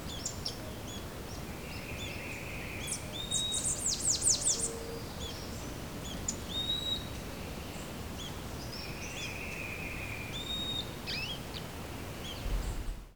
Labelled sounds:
Southern Beardless Tyrannulet (Camptostoma obsoletum)
- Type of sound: call